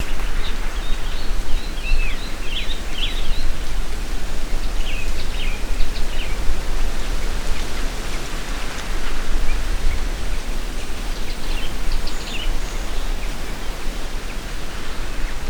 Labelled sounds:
Red-tailed Vanga (Calicalicus madagascariensis)
- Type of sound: call, wing noise
- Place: Northeast Montagne des Français, Madagascar
- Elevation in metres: 140
- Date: 2021-06-22 09:00